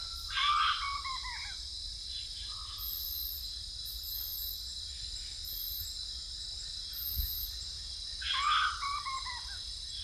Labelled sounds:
Blyth's Frogmouth (Batrachostomus affinis)
- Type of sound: call
- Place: Panti Bird Sanctuary, Johor, Malaysia
- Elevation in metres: 10
- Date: 2022-06-03 06:03